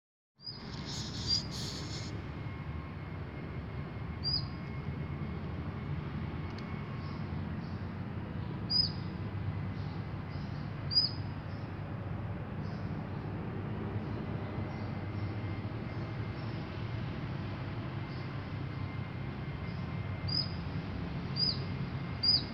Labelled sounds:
Common Chiffchaff (Phylloscopus collybita)
- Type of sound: call
- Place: Alavi Public Park (near Qom), Qom Province, Iran
- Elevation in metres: 1000
- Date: 2020-11-12 09:00